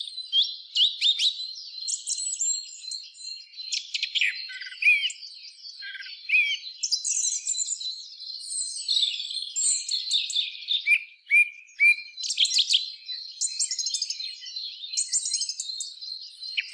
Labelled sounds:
Song Thrush (Turdus philomelos)
- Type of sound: song